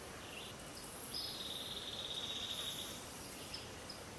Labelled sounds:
Lesser Woodcreeper (Xiphorhynchus fuscus)
- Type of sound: song
- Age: adult
- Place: PN Iguacu, Parana state, Brazil
- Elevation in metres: 220
- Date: 2023-11-21 10:40
- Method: in the hand